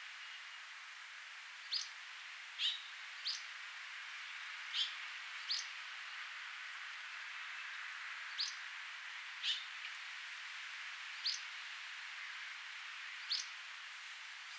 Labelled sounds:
Tufted Tit-Tyrant (Anairetes parulus)
- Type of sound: dawn song